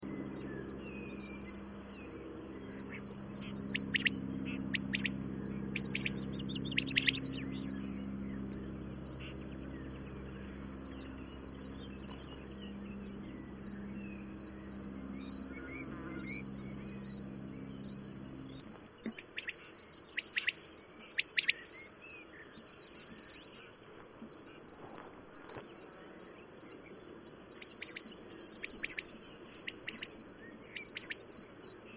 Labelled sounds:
Common Quail (Coturnix coturnix)
- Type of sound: song
- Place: Évosges, Ain, Auvergne-Rhône-Alpes, France
- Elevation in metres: 850
- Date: 2019-05-31 11:30
- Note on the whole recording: Cachée dans une prairie